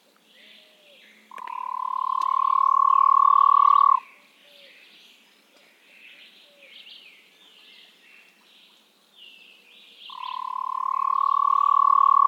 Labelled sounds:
White-breasted Tapaculo (Eleoscytalopus indigoticus)
- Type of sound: song